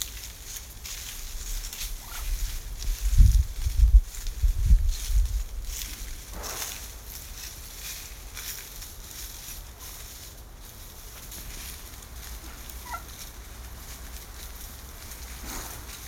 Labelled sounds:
Wild Turkey (Meleagris gallopavo)
- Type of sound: call